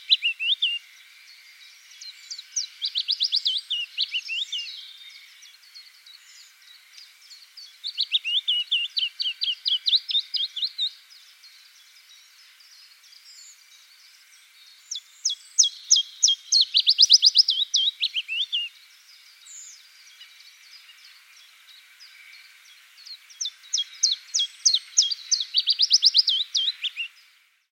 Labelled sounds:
Common Chiffchaff (Phylloscopus collybita)
- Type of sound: song